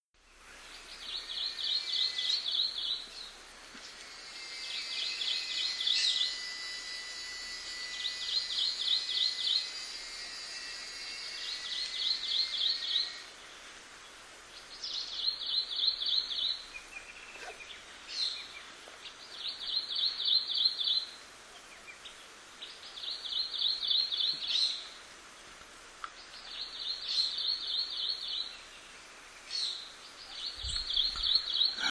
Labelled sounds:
Rufous-crowned Greenlet (Hylophilus poicilotis)
- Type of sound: song
- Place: Fazenda Angelim, Ubatuba SP, Brazil
- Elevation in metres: 30
- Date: 2018-05-12 12:12
- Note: Ave típica das matas serranas do alto da Serra do mar encontrada na baixada litorânea, perto dos 30 metros de altitude apenas ! Era um indivíduo apenas, vocalizando por longos minutos da manhã na borda da mata que beira a estrada, logo no início . Curiosamente era acompanhado por seu congênere mais comum em matas de baixada Hylophilus thoracicus (Vite-vite). O dia era bastante ensolarado , porém com baixas temperaturas no interior das matas . Não tive muitos minutos com este indivíduo , portanto naõ tenho mais detalhes sobre o mesmo. É incrível observar como as cidades litorâneas de São Paulo recebem visita das aves serranas durante o período de friagem (MAIO-OUTUBRO), sendo este período excelente para a observação de aves no Litoral Paulista